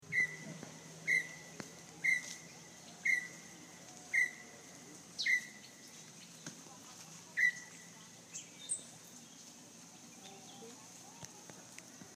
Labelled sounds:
Blue-eared Barbet (Psilopogon duvaucelii)
- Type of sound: call
- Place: Sri Phang Nga National Park, Khura Buri, Chang Wat Phang-nga, Thailand
- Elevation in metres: 70
- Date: 2016-04-10 13:00
- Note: Calling from a lone fig tree in the middle of a field near the SPN National Park Headquarters where all the birds would come for fruit. Also had a nest in this tree